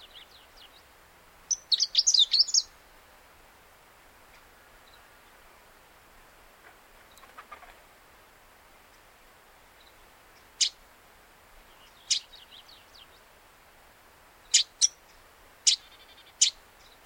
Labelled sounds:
Plain Leaf Warbler (Phylloscopus neglectus)